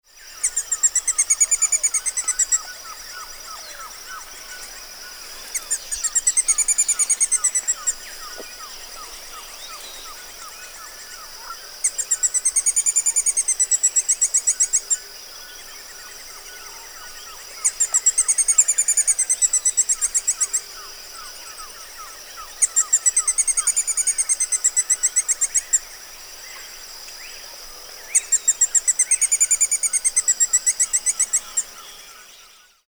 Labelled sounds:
Green-tailed Goldenthroat (Polytmus theresiae)
- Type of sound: canto
- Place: Campinas de Humaitá, Brazil
- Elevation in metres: 80
- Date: 2018-07-13 07:40
- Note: Fêmea adulta